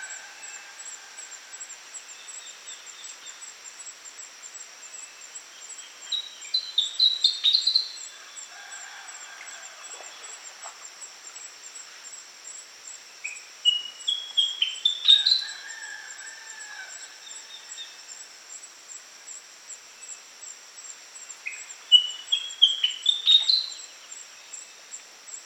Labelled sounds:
Willie Wagtail (Rhipidura leucophrys)
- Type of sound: song